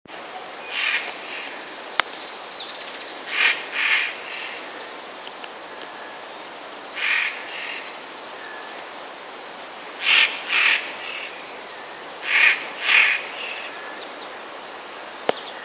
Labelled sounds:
Eurasian Jay (Garrulus glandarius)
- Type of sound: call
- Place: Spree-Neiße (near Tschernitz), Brandenburg, Germany
- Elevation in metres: 130
- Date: 2014-02-25 09:30